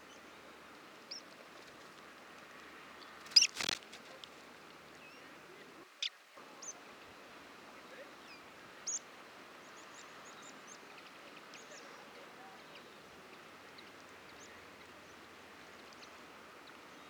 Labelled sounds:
European Rock Pipit (Anthus petrosus)